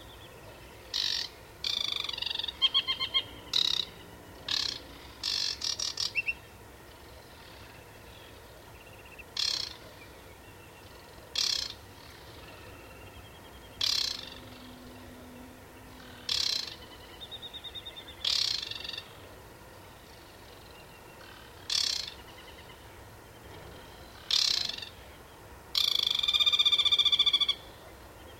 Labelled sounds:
Aquatic Warbler (Acrocephalus paludicola)
- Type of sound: song